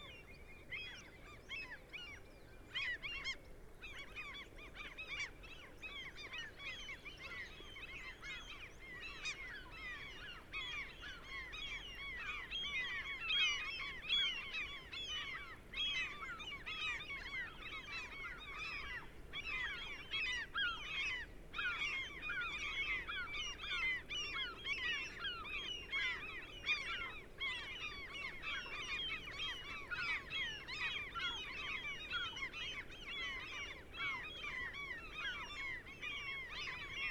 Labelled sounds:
Common Gull (Larus canus)
- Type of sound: flight call